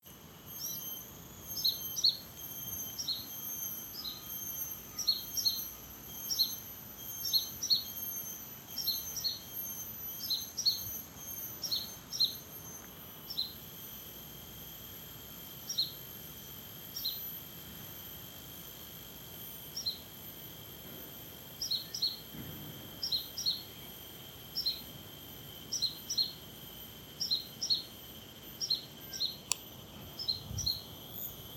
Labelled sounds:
Brown-throated Sunbird (Anthreptes malacensis)
- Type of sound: song
- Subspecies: malacensis
- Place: Nanyang Technological University, Singapore
- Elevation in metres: 60
- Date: 2022-07-15 13:50